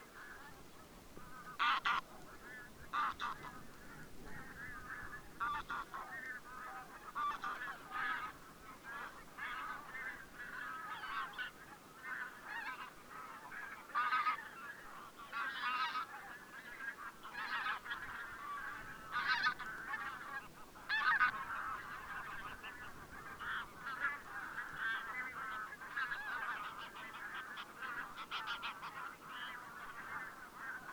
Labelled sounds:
Taiga Bean Goose (Anser fabalis)
- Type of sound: call